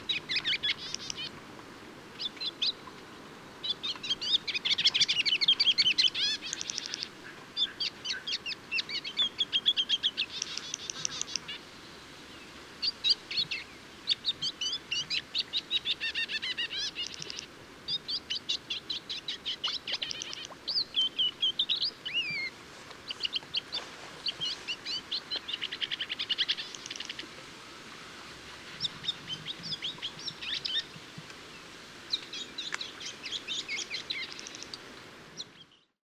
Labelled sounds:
Red-chested Swallow (Hirundo lucida)
- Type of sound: song